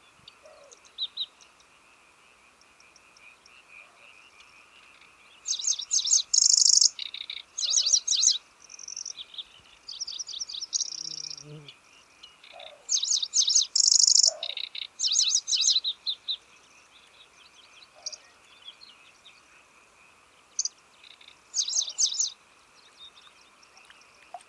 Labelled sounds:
Pallas's Grasshopper Warbler (Helopsaltes certhiola)
- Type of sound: song